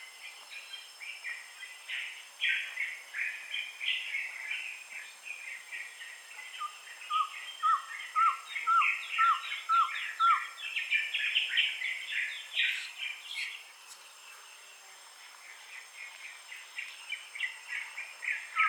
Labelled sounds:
Bar-tailed Trogon (Apaloderma vittatum)
- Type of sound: song